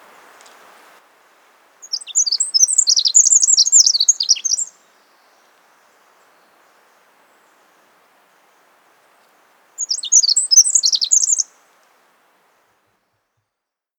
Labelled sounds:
Pacific Wren (Troglodytes pacificus)
- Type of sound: song